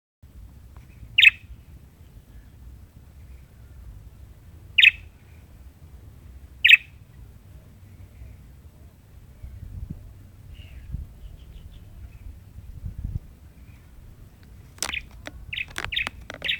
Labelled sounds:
Long-billed Wren (Cantorchilus longirostris)
- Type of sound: song
- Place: Gravado nas caatigas preservadas de Pão de Açúcar-Alagoas-Brasil, Brazil
- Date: 2012-03-11
- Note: Gravado nas caatigas preservadas de Pão de Açúcar-Alagoas-Brasil